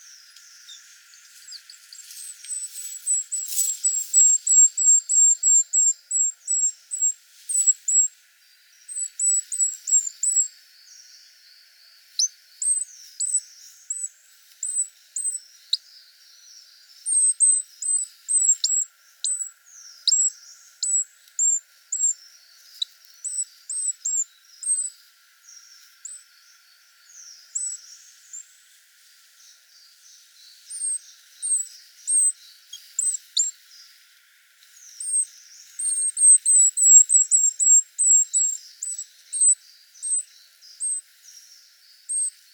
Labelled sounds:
Eurasian Treecreeper (Certhia familiaris)
- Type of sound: call
- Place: Straumsbukta SNI, Norway
- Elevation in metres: 10
- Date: 2021-09-28 10:00
- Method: field recording, in the hand
- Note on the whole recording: Caught in net for ringing, MixPre3 II and Telinga XPro Stereo small parabola